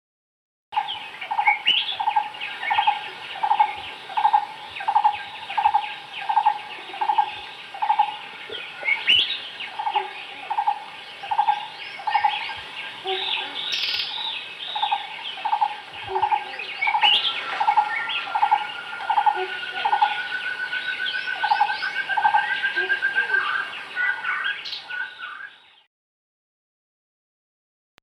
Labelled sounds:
Green-eared Barbet (Psilopogon faiostrictus)
- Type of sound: song
- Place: Kaeng Krachan, Thailand